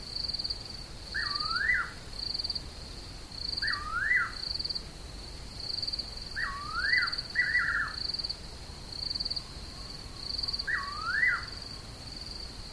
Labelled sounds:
Fiery-necked Nightjar (Caprimulgus pectoralis)
- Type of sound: call